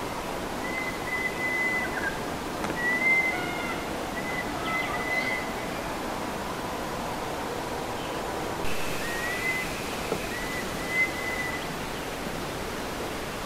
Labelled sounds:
Crested Shriketit (Falcunculus frontatus)
- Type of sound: song